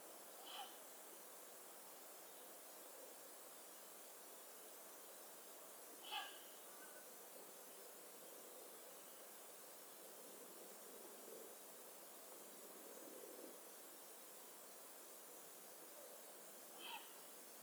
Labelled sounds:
Grey Heron (Ardea cinerea)
- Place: Bobingen / Schwettinger -in Bayern, Germany
- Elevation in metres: 516
- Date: 2020-10-22